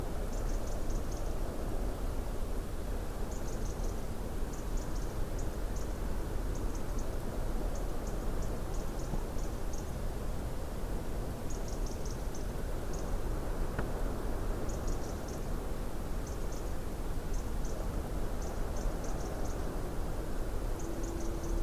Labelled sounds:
European Robin (Erithacus rubecula)
- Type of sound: call
- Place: Strandcamping Groede, camping in Zeeland direct aan zee (near Groede), Sluis, Zeeland, Netherlands
- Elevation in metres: 0
- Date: 2020-10-17 06:10